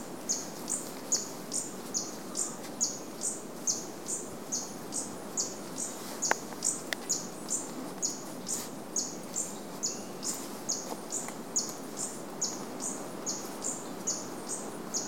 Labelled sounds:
Lesser Violetear (Colibri cyanotus)
- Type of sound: song
- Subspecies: cabanidis
- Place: Volcan Irazu National Park, Costa Rica
- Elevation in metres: 3400
- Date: 2019-07-28 08:25